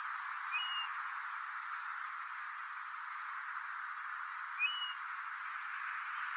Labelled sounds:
European Honey Buzzard (Pernis apivorus)
- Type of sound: flight call
- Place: Kupina, Općina Oprisavci, Brodsko-posavska županija, Croatia
- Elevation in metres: 80
- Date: 2021-08-04 10:00